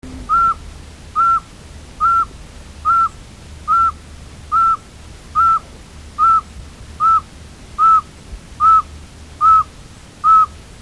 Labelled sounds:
Yungas Pygmy Owl (Glaucidium bolivianum)
- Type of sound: song
- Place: El Cañadon, Cochabamba, Bolivia
- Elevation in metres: 3200
- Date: 1999-08-20